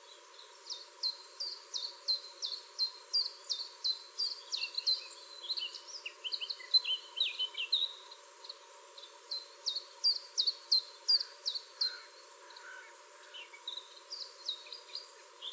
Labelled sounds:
Eurasian Blackcap (Sylvia atricapilla)
- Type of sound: song